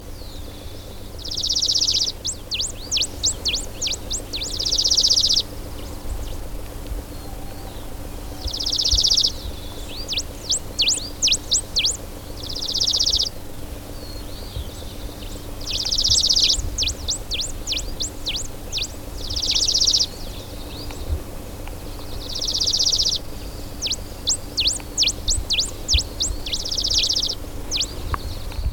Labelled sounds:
Band-tailed Seedeater (Catamenia analis)
- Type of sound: song
- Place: KM marker 183 on old road to Cochabamba, beyond Siberia, Bolivia
- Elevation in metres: 183
- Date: 2003-02-22
- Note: series of trilled songs by single bird. Habitat: xerophytic scrub, Roadside. Ref: BOL01A274